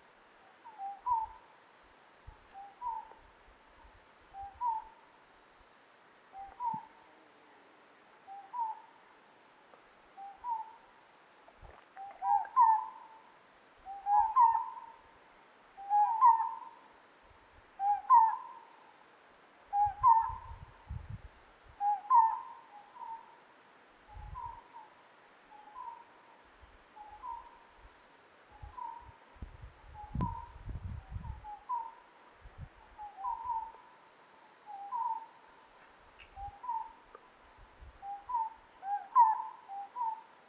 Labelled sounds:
Lineated Barbet (Psilopogon lineatus)
- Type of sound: song